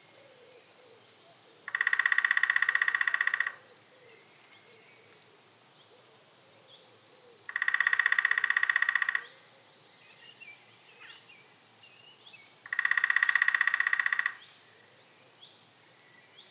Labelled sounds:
Lesser Spotted Woodpecker (Dryobates minor)
- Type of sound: drumming